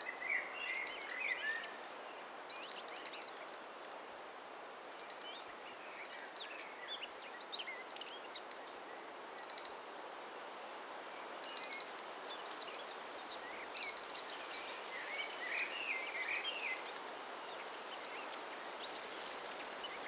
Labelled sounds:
European Robin (Erithacus rubecula)
- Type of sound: alarm call